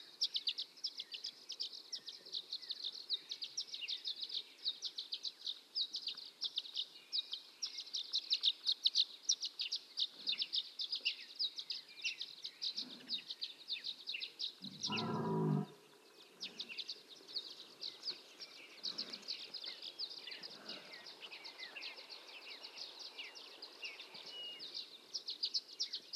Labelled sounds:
Violet-green Swallow (Tachycineta thalassina)
- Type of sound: dawn song